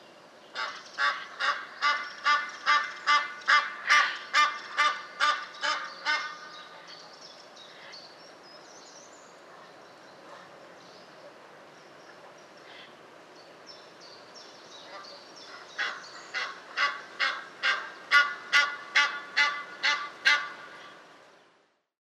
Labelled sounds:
Egyptian Goose (Alopochen aegyptiaca)
- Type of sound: call